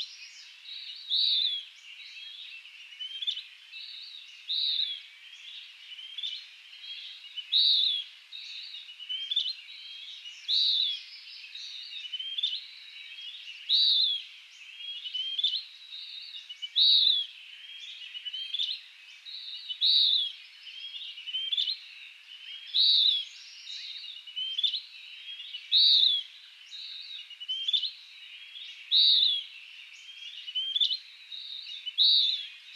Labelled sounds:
Western Wood Pewee (Contopus sordidulus)
- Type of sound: dawn song